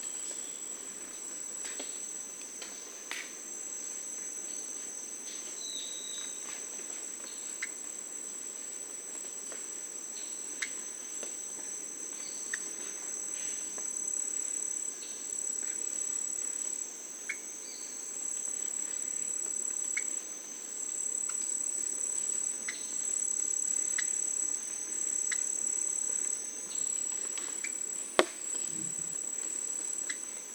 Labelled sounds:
Helmeted Pygmy Tyrant (Lophotriccus galeatus)